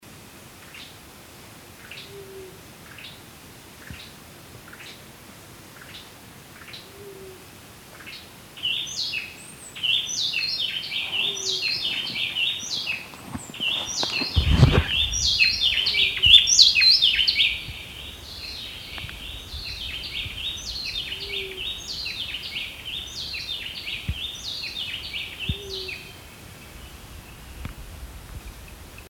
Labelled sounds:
Grey-breasted Wood Wren (Henicorhina leucophrys)
- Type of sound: call, song
- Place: Pichincha: Tandayapa ridge 3 km SSW Tandayapa, Ecuador
- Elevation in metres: 2250
- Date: 2005-10-11 06:30
- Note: 2 countersinging birds, possibly one of these birds the same as photo and blood sample. Humid forest